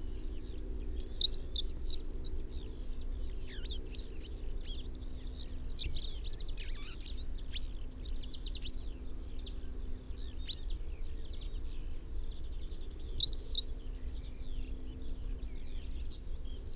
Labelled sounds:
Western Yellow Wagtail (Motacilla flava)